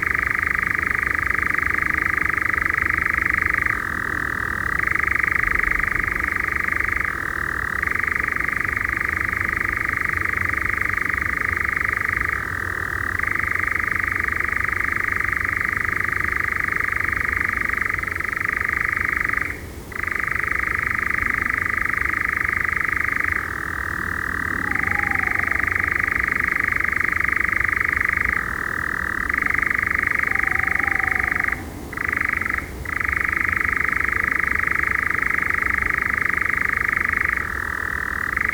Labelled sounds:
European Nightjar (Caprimulgus europaeus)
- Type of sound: song